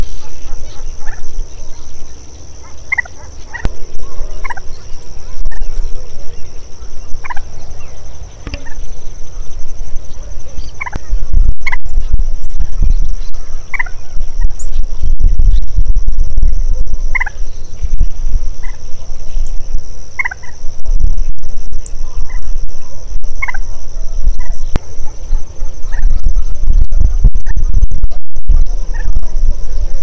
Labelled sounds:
Ash-throated Crake (Mustelirallus albicollis)
- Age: adult
- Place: Goiânia, Goiânia, State of Goiás, Brazil
- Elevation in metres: 800
- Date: 2022-05-17 08:00